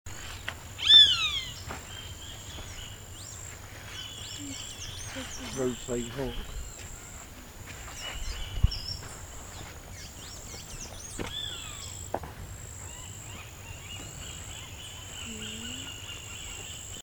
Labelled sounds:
Roadside Hawk (Rupornis magnirostris)
- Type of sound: song
- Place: Finca Las Pampas, Municipio San Martin (meta), Colombia
- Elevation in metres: 500
- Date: 2011-12-16 08:00